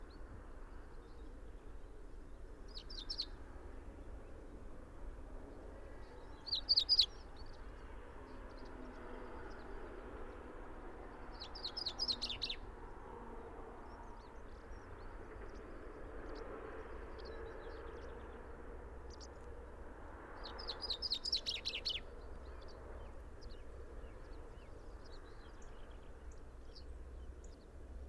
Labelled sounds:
Common Chaffinch (Fringilla coelebs)
- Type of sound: song
- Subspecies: coelebs
- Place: Ryedale District, (near Helperthorpe), North Yorkshire, England, United Kingdom
- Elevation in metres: 80
- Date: 2019-02-15 06:38